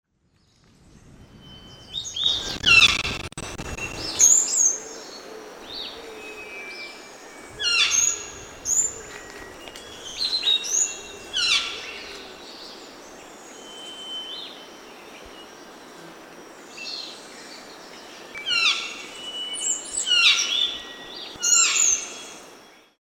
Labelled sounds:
Imperial Amazon (Amazona imperialis)
- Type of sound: call
- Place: Syndicate Preserve, Dominica
- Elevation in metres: 360
- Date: 2009-04-15 17:30